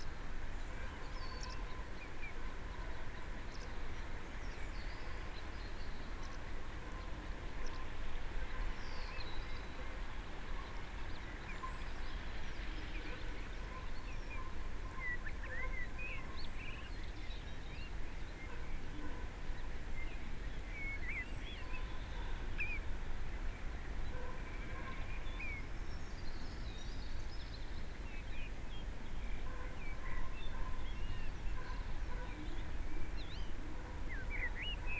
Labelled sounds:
Common Redshank (Tringa totanus)
- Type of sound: call